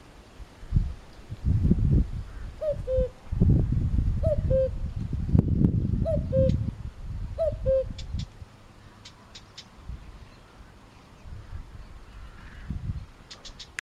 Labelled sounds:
Common Cuckoo (Cuculus canorus)
- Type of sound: song